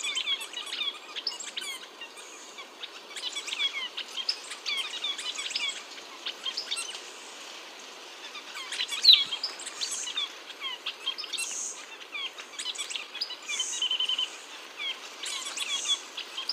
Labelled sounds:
Chestnut-breasted Chlorophonia (Chlorophonia pyrrhophrys)